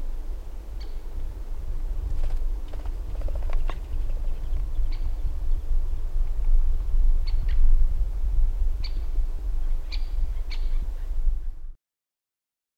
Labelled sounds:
Great Spotted Woodpecker (Dendrocopos major)